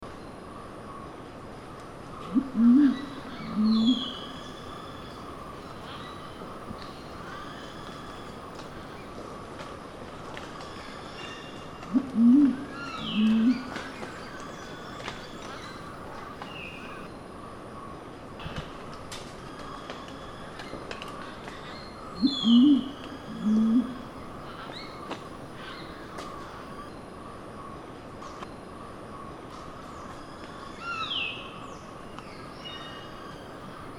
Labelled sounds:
Malabar Imperial Pigeon (Ducula cuprea)
- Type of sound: song
- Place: Thattekad Bird Sanctuary--Urulanthanni, Idukki County, Kerala, India
- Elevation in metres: 60
- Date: 2016-02-01 16:37